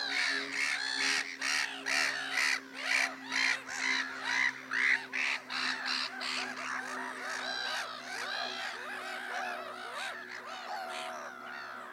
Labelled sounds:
Black-headed Gull (Chroicocephalus ridibundus)
- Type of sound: call